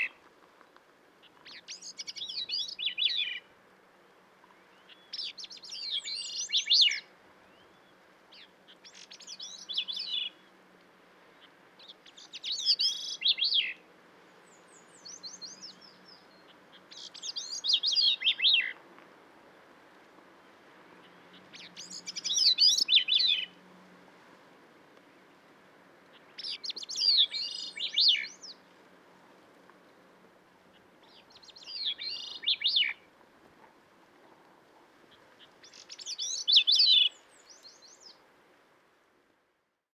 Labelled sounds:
Grey-cheeked Thrush (Catharus minimus)